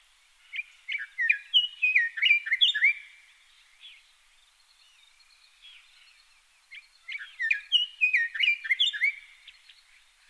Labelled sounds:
Scott's Oriole (Icterus parisorum)
- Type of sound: song
- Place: Cave Creek, Chiricahua Mountains, Cochise County, Arizona, United States
- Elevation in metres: 1550
- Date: 2007-07-07 06:03